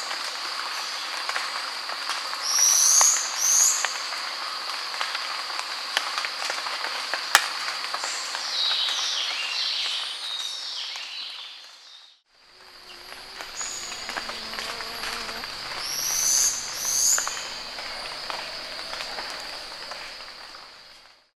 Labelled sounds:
Eye-ringed Flatbill (Rhynchocyclus brevirostris)
- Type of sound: call